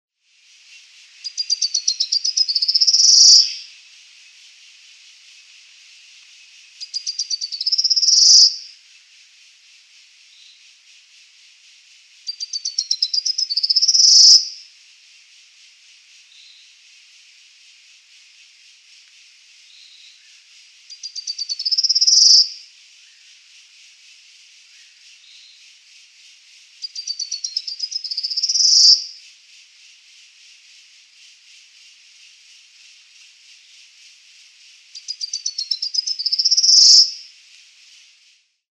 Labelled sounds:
Roraiman Warbler (Myiothlypis roraimae)
- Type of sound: song
- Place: Lower escalera, Bolivar, Venezuela
- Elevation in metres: 200
- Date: 2002-08-02 10:30
- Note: ID certainty 100%. (Archiv. tape 158 side B track 11 seq. B)